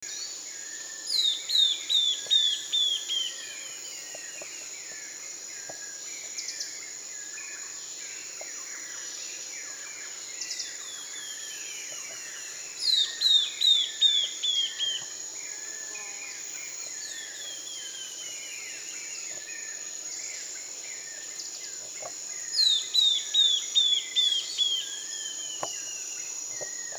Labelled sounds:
Dusky-capped Woodcreeper (Lepidocolaptes fuscicapillus)
- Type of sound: song
- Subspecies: layardi
- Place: Dom Eliseu, Pará, Brazil
- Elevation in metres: 260
- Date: 2019-01-19 06:00